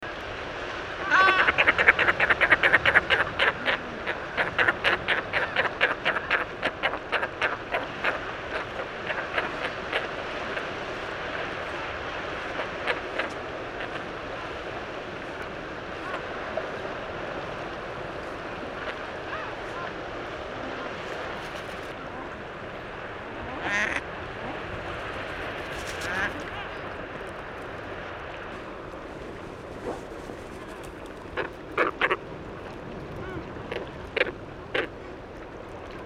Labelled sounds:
Snowy Sheathbill (Chionis albus)
- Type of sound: call
- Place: Brown Bluff, Antarctica
- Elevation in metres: 110
- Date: 2015-02-18 09:30
- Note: natural vocalization; calls from the same pair as in XC254290. While giving these calls both of the adults were perched on a large boulder, and giving a vigorous head bobbing display while facing each other. The young birds that were following the adults around were all below the boulder foraging at the time